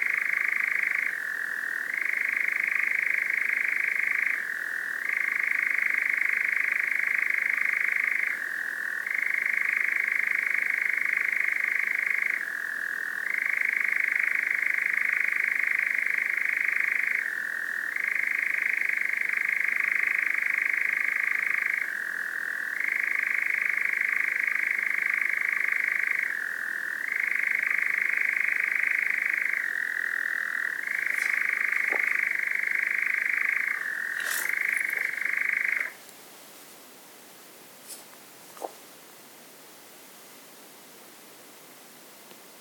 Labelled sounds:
European Nightjar (Caprimulgus europaeus)
- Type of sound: song